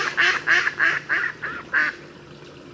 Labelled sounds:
Mallard (Anas platyrhynchos)
- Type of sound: call
- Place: Jiji Township, Taiwan
- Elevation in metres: 260
- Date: 2020-10-23 08:00